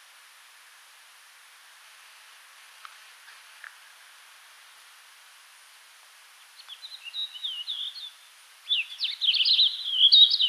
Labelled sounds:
Crested Lark (Galerida cristata)